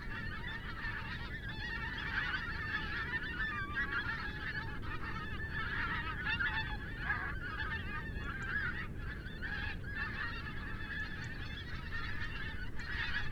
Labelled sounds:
Pink-footed Goose (Anser brachyrhynchus)